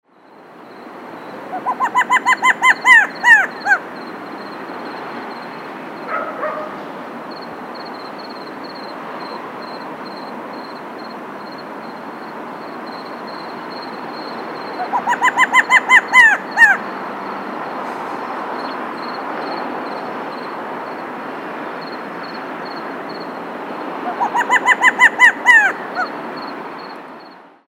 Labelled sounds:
Koepcke's Screech Owl (Megascops koepckeae)
- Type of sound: song
- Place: Hoya de Loja - Área Urbana, Ecuador
- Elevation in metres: 2100
- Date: 2018-05-02 22:00
- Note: First documented records of Megascops koepckeae in Ecuador. Records made by Leonardo Ordóñez-Delgado, Juan Freile and Adrian Orihuela